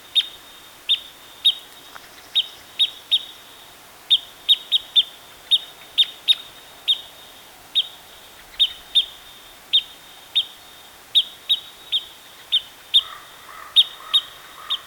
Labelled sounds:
Parrot Crossbill (Loxia pytyopsittacus)
- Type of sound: flight call